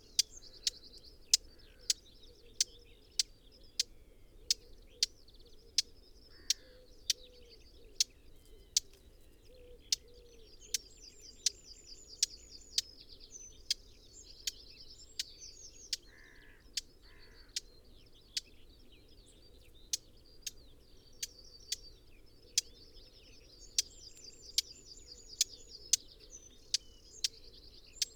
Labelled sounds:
Lesser Whitethroat (Curruca curruca)
- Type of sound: call